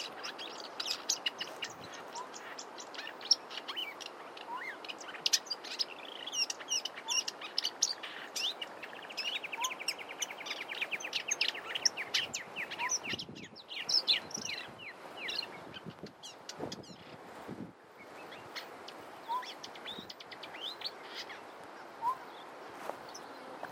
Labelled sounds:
Marsh Warbler (Acrocephalus palustris)
- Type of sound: song